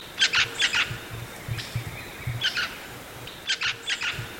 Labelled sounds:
Scaly-headed Parrot (Pionus maximiliani)
- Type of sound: call, flight call
- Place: Floresta Nacional de Passo Fundo, Mato Castelhano, Mato Castelhano, Rio Grande do Sul, Brazil
- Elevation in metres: 750
- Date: 2013-11-08 10:30
- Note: Two individuals flying above the Araucaria trees